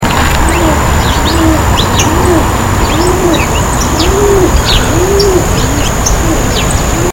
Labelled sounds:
Rock Dove (Columba livia)
- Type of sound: song
- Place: Viçosa, Minas Gerais, Brazil
- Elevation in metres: 800
- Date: 2011-05-22 14:30